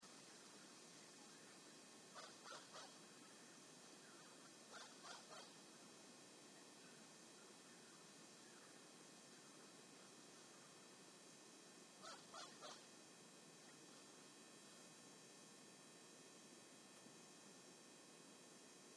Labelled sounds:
Long-billed Crow (Corvus validus)
- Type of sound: flight call
- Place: Morotai, c km3 north of Sidowa, North Maluku, Indonesia
- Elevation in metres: 170
- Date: 2014-09-07 06:37